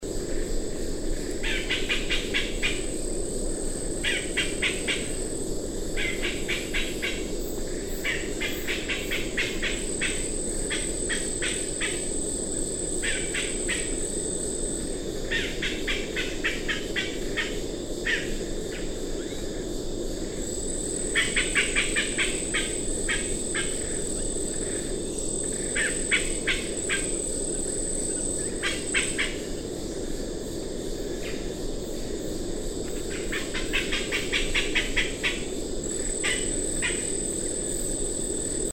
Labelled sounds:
Yellow-rumped Cacique (Cacicus cela)
- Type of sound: call
- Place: São Gabriel da Cachoeira, Amazonas, Brazil
- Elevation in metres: 70
- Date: 2004-08-04 16:00